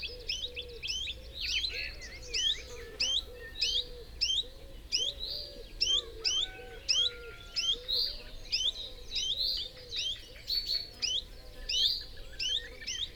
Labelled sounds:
Common Chiffchaff (Phylloscopus collybita)
- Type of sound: call